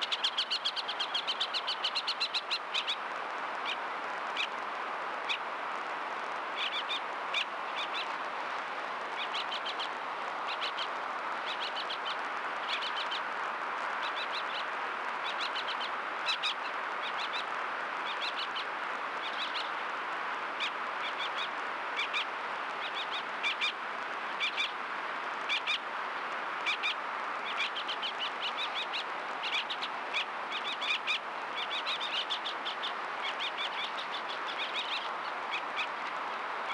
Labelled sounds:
Rufous-fronted Parakeet (Bolborhynchus ferrugineifrons)
- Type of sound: call